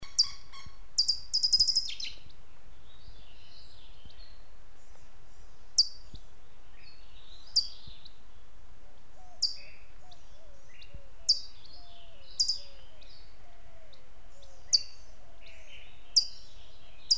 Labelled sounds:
California Towhee (Melozone crissalis)
- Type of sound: song
- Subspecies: albigula
- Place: Rio El Aguajo, near San Antonio de la Sierra, Baja Sur, Mexico
- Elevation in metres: 700
- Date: 2007-03-19 08:20
- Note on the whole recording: GPS 23° 39.032’ 109° 55.405’